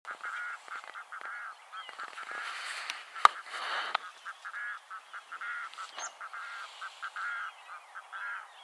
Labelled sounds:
Red-throated Loon (Gavia stellata)
- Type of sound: flight call
- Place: Dalvik, Dalvíkurbyggð, Iceland
- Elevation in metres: 10
- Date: 2023-07-17 08:00